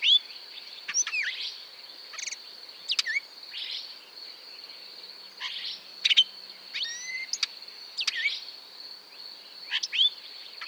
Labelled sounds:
Hooded Oriole (Icterus cucullatus)
- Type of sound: dawn song